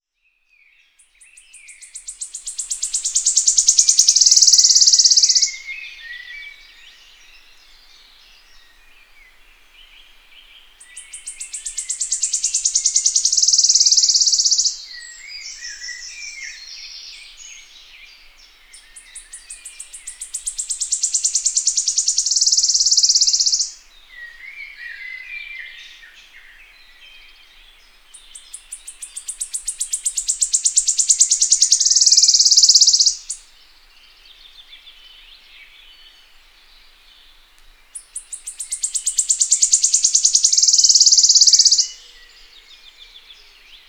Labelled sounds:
Wood Warbler (Phylloscopus sibilatrix)
- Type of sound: song
- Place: Beddgelert, Gwynedd, Wales, United Kingdom
- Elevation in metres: 50
- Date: 2023-05-24 06:42